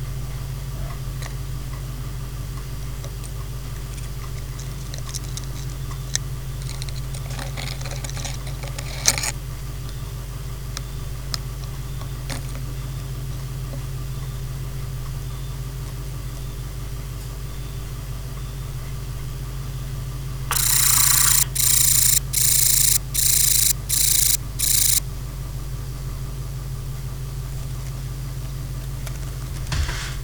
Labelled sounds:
Gavrogo Bush-cricket (Rhacocleis crypta)
- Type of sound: calling song